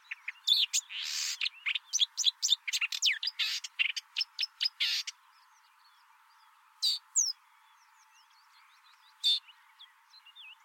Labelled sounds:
Marsh Warbler (Acrocephalus palustris)
- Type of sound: song